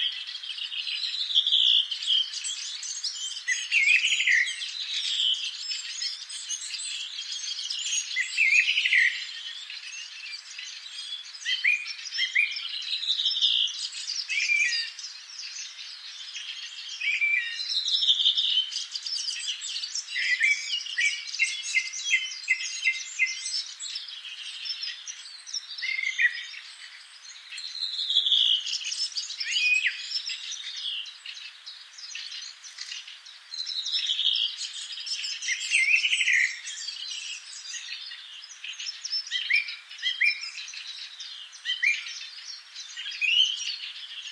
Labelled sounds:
Song Thrush (Turdus philomelos)
- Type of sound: song